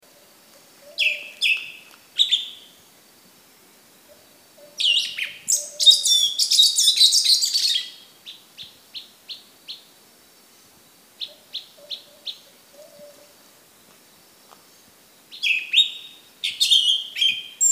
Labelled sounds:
Yellow-legged Thrush (Turdus flavipes)
- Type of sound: song
- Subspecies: flavipes
- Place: Santa Bárbara, Minas Gerais, Minas Gerais, Brazil
- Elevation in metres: 1400
- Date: 2011-10-30 16:55